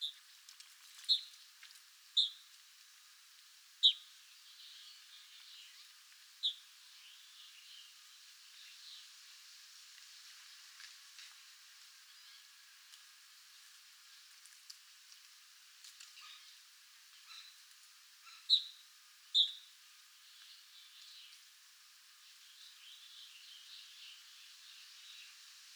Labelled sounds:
Canyon Wren (Catherpes mexicanus)